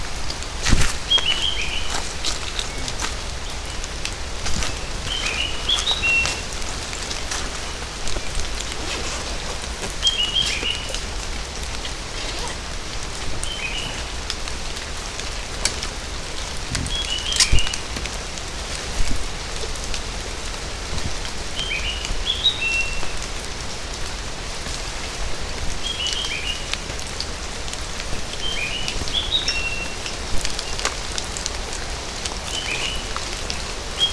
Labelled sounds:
Chestnut Bulbul (Hemixos castanonotus)
- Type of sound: song
- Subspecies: canipennis
- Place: Emei Feng, Fujian, China
- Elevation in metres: 950
- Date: 2017-04-27 09:30